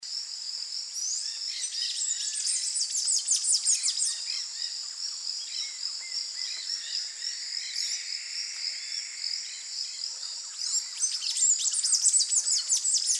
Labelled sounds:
Palm Tanager (Thraupis palmarum)
- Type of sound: call, song
- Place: Reserva Amazonica Lodge, Madre de Dios, Peru
- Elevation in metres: 200
- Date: 2013-12-04 09:00
- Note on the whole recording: Natural song from a bird in small trees amid a Mauritia palm swamp